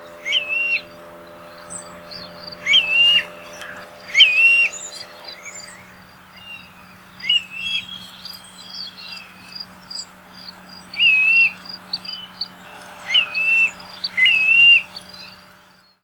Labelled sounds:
Grey Plover (Pluvialis squatarola)
- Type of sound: call
- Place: Terceira, Açores, Portugal
- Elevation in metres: 20
- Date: 2011-10-11 07:00